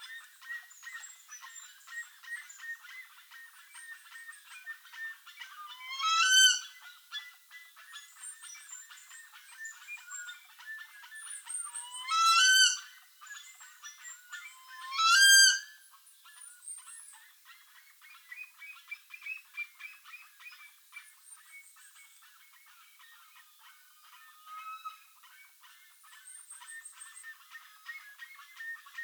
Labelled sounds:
Cauca Guan (Penelope perspicax)